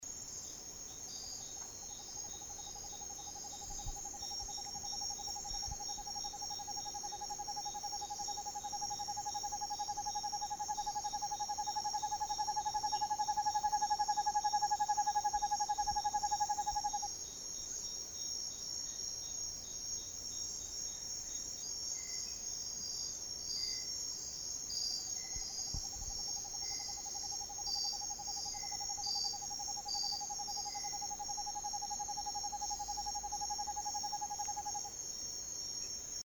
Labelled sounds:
Black-capped Screech Owl (Megascops atricapilla)
- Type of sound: song
- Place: RPPN Estação Veracel, Santa Cruz Cabrália, Bahia, Brazil
- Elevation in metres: 90
- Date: 2019-09-05 19:30